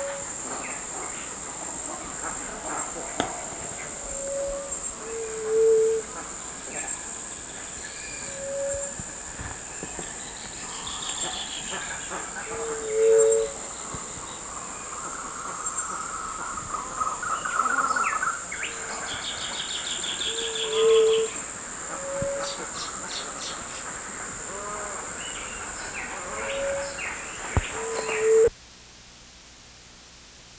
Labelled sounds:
Grey-fronted Dove (Leptotila rufaxilla)
- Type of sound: song